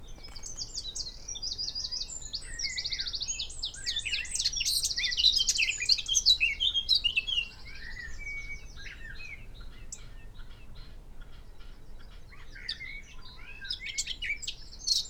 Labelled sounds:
Eurasian Blackcap (Sylvia atricapilla)
- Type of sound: song
- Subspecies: atricapilla
- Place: Ryedale District, (near West Lutton), North Yorkshire, England, United Kingdom
- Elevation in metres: 100
- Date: 2020-04-23 05:11